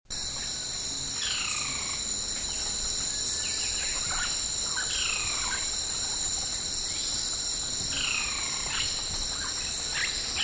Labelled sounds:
Olive-backed Foliage-gleaner (Automolus infuscatus)
- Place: PNN Chiribiquete, cunaré- Amú, Colombia
- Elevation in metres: 350
- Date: 2001-01-02